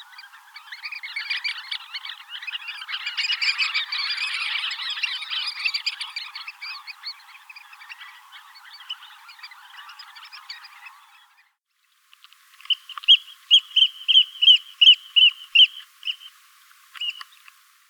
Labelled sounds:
Eurasian Oystercatcher (Haematopus ostralegus)
- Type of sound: call